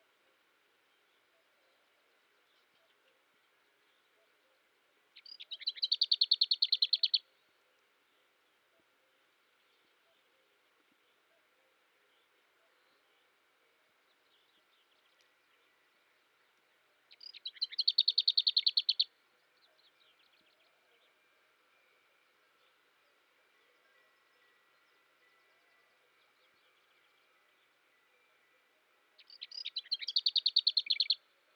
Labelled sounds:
Lesser Whitethroat (Curruca curruca)
- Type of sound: song